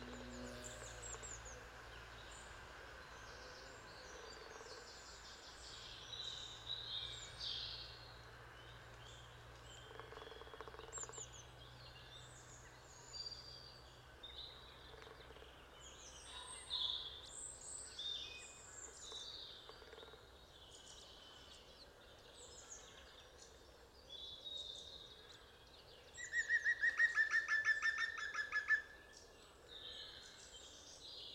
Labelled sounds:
European Green Woodpecker (Picus viridis)